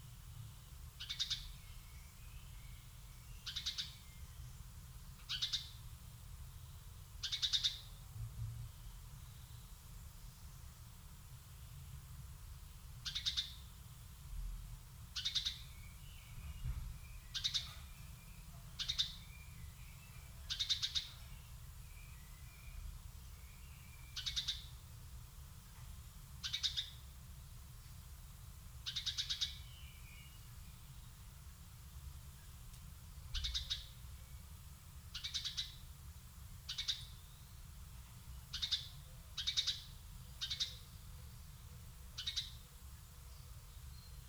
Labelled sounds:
House Sparrow (Passer domesticus)
- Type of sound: call